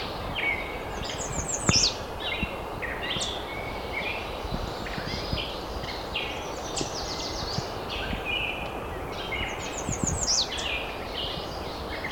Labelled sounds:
American Redstart (Setophaga ruticilla)
- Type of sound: call, song
- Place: Michigan, Port Huron SGA, United States
- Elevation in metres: 210
- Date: 2007-05-18